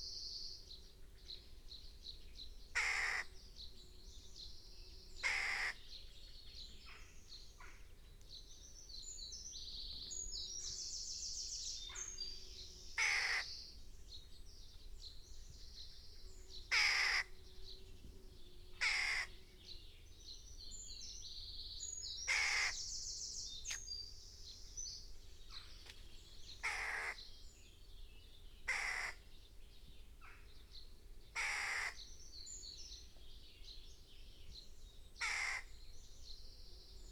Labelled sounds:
Western Jackdaw (Coloeus monedula)
- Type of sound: call